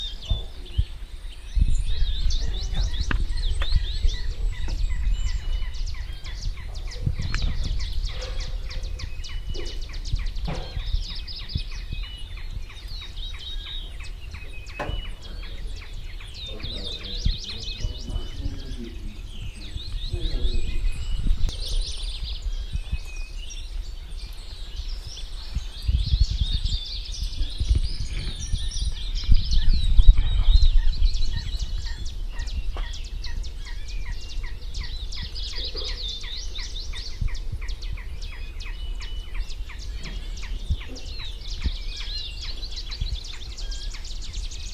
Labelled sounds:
Rufous-vented Tapaculo (Scytalopus femoralis)
- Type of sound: song?
- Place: ACP Abra Patricia-Alto Nieva, San Martín, Peru
- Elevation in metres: 2600
- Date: 2006-09-23 06:00
- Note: 99% certain, bird not seen. Higher up than S. atratus